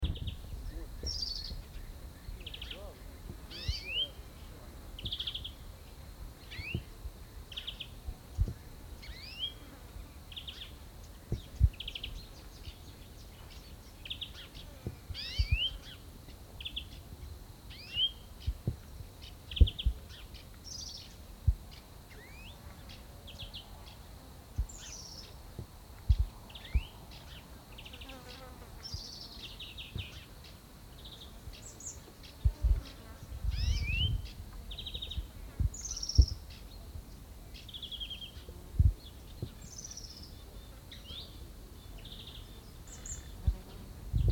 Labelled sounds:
European Greenfinch (Chloris chloris)
- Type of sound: call
- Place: Tierra de Alba, Salamanca (near Alba de Tormes), Salamanca, Castilla y León, Spain
- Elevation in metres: 800
- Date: 2022-08-07 10:00
- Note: La zona se trata de un humedal, una antigua cantera cercana al rio Tormes en Salamanca